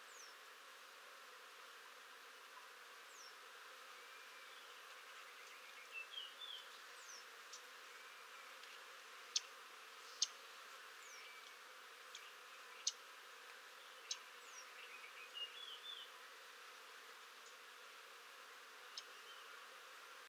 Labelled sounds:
Fan-tailed Warbler (Basileuterus lachrymosus)